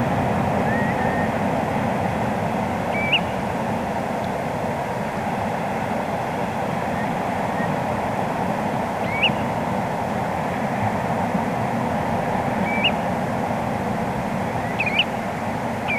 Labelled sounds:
Common Ringed Plover (Charadrius hiaticula)
- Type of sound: nocturnal flight call
- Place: Ireland (near Ballyvoge), Cork, County Cork, Ireland
- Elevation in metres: 50
- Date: 2021-08-25 05:00